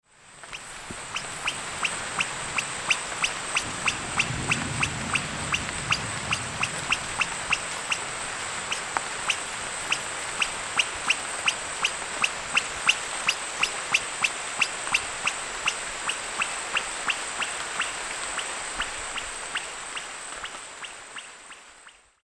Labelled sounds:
Black Curassow (Crax alector)
- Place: Canopy Walkway, Iwokrama Reserve, Guyana
- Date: 2010-11-16
- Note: under the rain